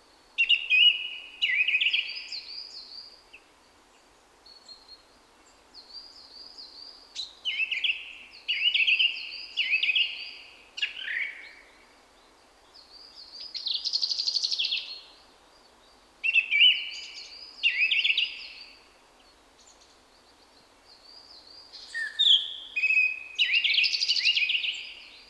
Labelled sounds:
Song Thrush (Turdus philomelos)
- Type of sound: song